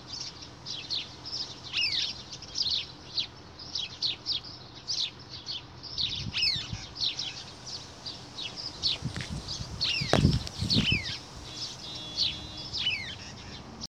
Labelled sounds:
Grey Hypocolius (Hypocolius ampelinus)
- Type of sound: call